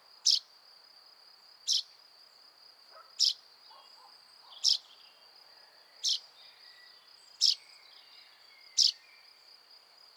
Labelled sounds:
Common Chaffinch (Fringilla coelebs)
- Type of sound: begging call